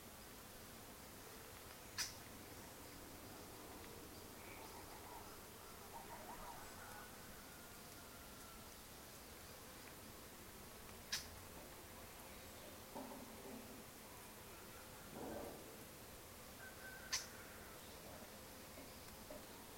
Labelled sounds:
Rufous-necked Foliage-gleaner (Syndactyla ruficollis)
- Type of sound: territorial vocalisation?